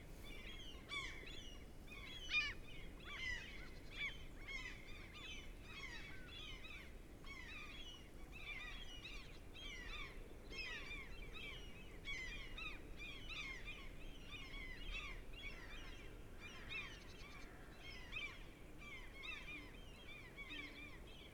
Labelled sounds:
Common Gull (Larus canus)
- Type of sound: flight call